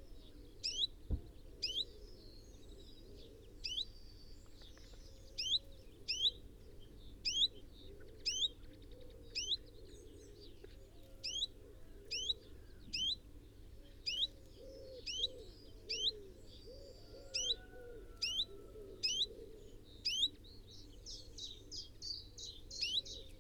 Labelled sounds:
Common Chiffchaff (Phylloscopus collybita)
- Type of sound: call